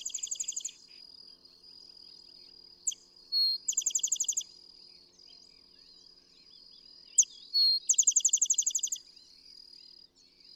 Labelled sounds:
Rufous-winged Sparrow (Peucaea carpalis)